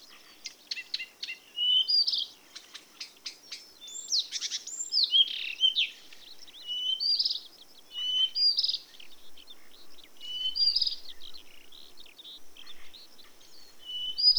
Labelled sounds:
Blyth's Reed Warbler (Acrocephalus dumetorum)